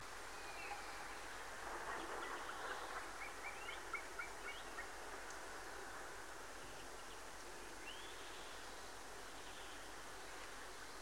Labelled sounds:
White-tailed Eagle (Haliaeetus albicilla)
- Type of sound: call
- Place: Straumsbukta SNI, Norway
- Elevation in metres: 25
- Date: 2012-03-17 08:00